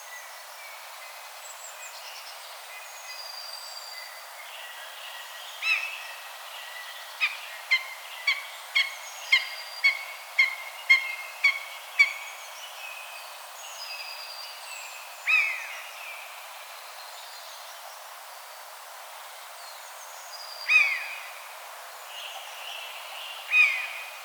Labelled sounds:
Northern Goshawk (Accipiter gentilis)